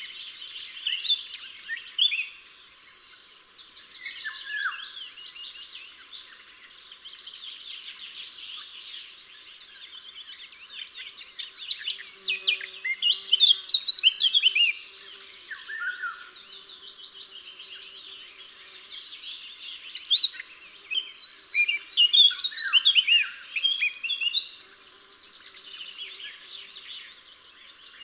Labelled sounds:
Eurasian Golden Oriole (Oriolus oriolus)
- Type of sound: song